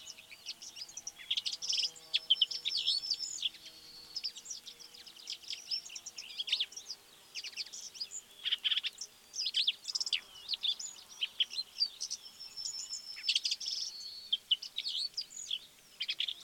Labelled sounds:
Red-backed Shrike (Lanius collurio)